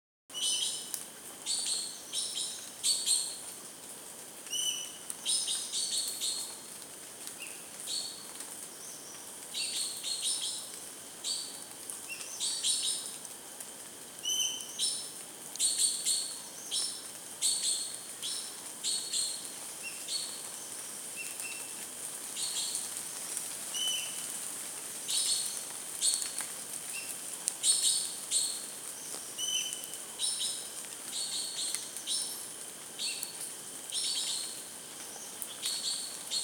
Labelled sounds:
Taiwan Blue Magpie (Urocissa caerulea)
- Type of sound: call
- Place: Zhuoxi Township, Hualien County, Taiwan
- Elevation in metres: 550
- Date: 2022-05-25 11:00